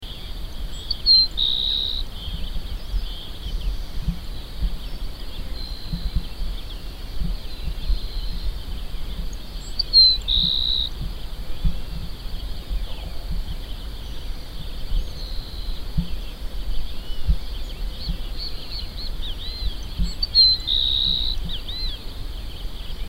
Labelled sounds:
Grassland Sparrow (Ammodramus humeralis)
- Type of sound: song
- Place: Santa Cruz Cabrália, Bahia, Brazil
- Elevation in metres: 130
- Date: 2011-10-29 06:30
- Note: FNJV 29730 - Acervo Casa da Floresta